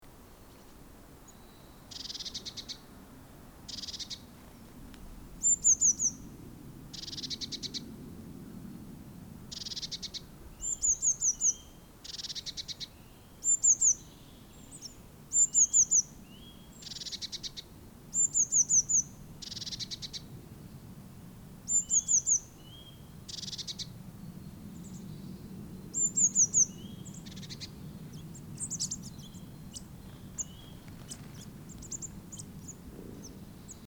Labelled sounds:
Eurasian Blue Tit (Cyanistes caeruleus)
- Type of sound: call
- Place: Panneland, Vogelenzang, Noord-Holland, Netherlands
- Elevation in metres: 0
- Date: 2009-03-16